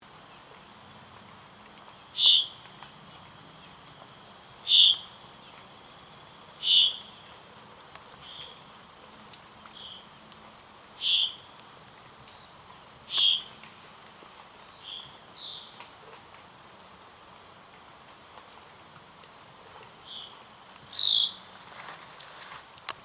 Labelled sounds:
Apapane (Himatione sanguinea)
- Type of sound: call
- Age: adult
- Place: Alakai Swamp Trail, Kauai County, Hawaii, United States
- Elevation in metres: 1200
- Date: 2023-12-29 09:00
- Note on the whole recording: Multiple individuals calling and foraging about 10m away in ohia forest